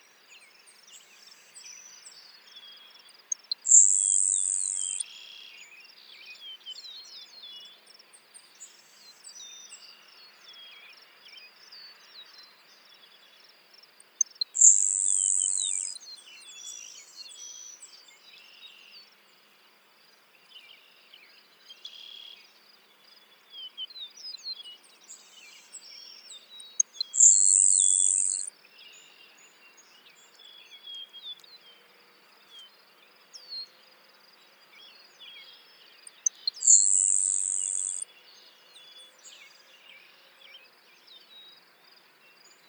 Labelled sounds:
Grasshopper Sparrow (Ammodramus savannarum)
- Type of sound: song